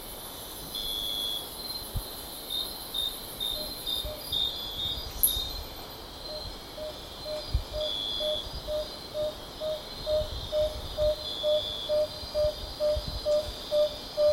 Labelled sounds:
Tawny-bellied Screech Owl (Megascops watsonii)
- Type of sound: song
- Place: Madre de Dios: 'Amazonia Lodge', Manu, Peru
- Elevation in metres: 550
- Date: 2005-07-15 00:00